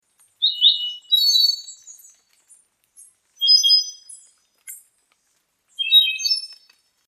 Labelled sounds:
Andean Solitaire (Myadestes ralloides)
- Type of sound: song
- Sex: male
- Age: adult
- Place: Mindo, Pichincha, Ecuador
- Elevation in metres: 2050
- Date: 2020-03-08 07:30